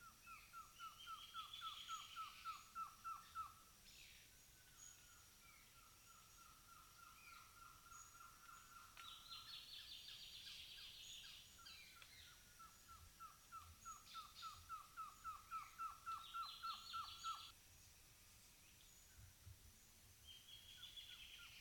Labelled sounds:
Green-backed Trogon (Trogon viridis)